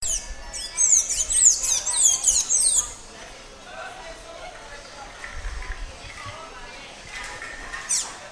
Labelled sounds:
Palm Tanager (Thraupis palmarum)
- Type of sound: song
- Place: Lloró, Chocó, Colombia
- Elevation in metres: 50
- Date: 2014-12-16 09:43
- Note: Bird was under a roof